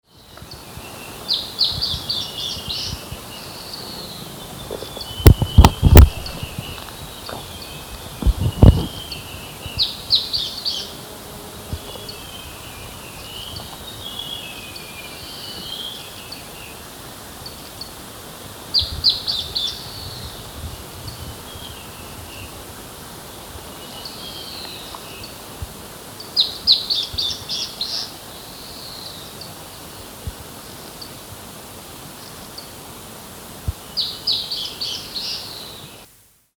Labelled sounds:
Streak-headed Antbird (Drymophila striaticeps)
- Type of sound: song
- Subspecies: striaticeps
- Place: Pichincha: Tandayapa ridge 3 km SSW Tandayapa, Ecuador
- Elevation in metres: 2100
- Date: 1999-06-06